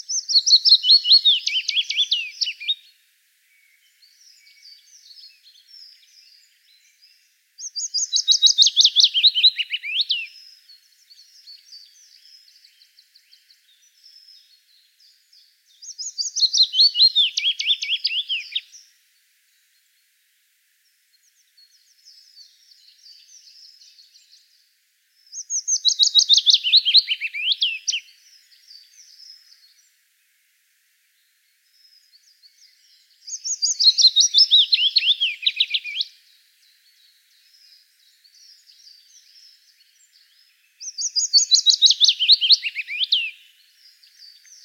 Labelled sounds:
Willow Warbler (Phylloscopus trochilus)
- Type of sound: song